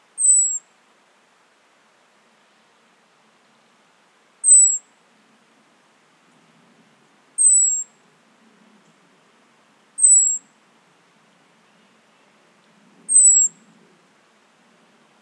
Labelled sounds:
European Robin (Erithacus rubecula)
- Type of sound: alarm call